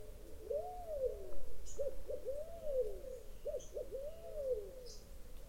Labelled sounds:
Pale-vented Pigeon (Patagioenas cayennensis)
- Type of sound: song
- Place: Botucatu, São Paulo, Brazil
- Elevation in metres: 850
- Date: 2018-05-01 06:00